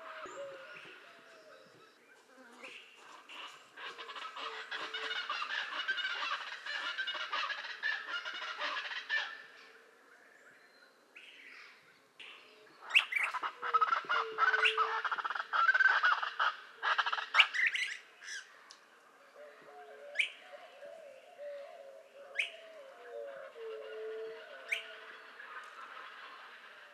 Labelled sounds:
Rufous-bellied Chachalaca (Ortalis wagleri)
- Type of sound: song